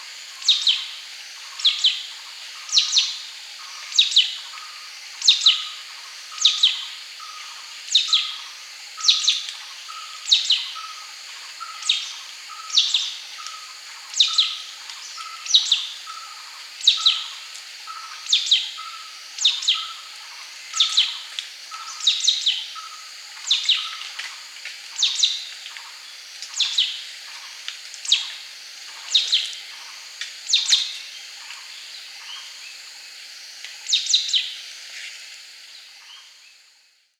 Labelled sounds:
Mountain Bulbul (Ixos mcclellandii)
- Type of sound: call